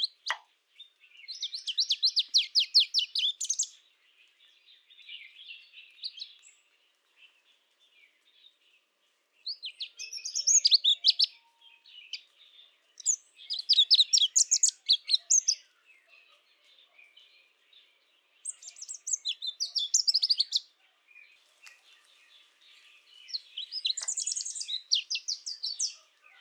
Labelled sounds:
Pallas's Leaf Warbler (Phylloscopus proregulus)
- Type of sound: subsong